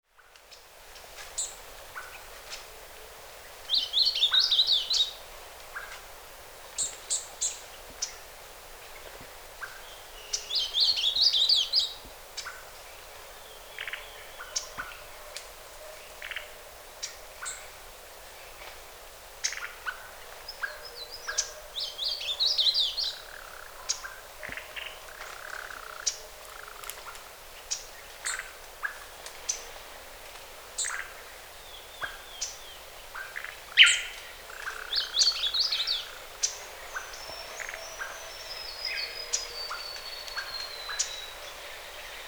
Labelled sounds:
Blackish-blue Seedeater (Amaurospiza moesta)
- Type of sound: song
- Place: Campo Bonito 2, Parana, Brazil
- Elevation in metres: 750
- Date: 2013-07-25 09:20